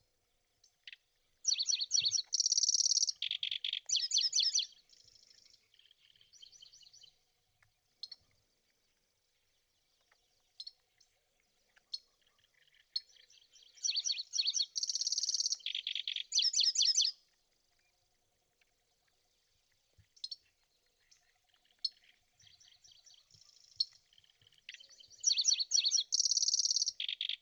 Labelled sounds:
Pallas's Grasshopper Warbler (Helopsaltes certhiola)
- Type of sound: song